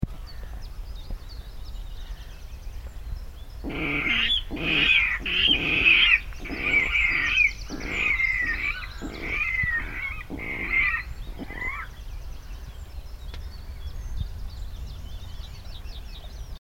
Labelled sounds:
Water Rail (Rallus aquaticus)
- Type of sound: call
- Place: Polder Bentzin, Peenetal, Mecklenburg-Vorpommern, Germany
- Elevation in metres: 0
- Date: 2017-04-26 06:00